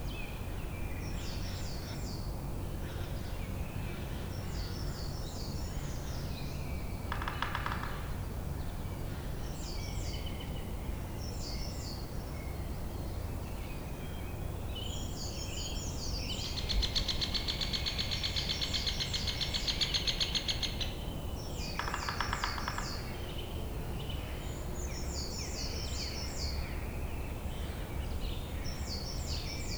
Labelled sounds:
Great Spotted Woodpecker (Dendrocopos major)